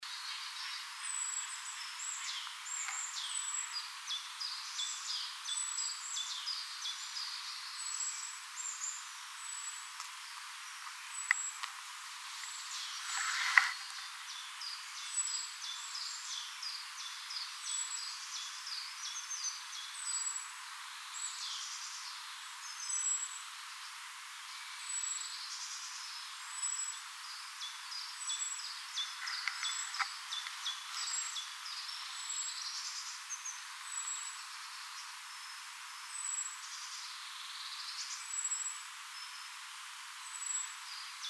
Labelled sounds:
Common Blackbird (Turdus merula)
- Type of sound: call
- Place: Versetalsperre, Nordrhein-Westfalen, Germany
- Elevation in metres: 380
- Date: 2019-04-30 09:30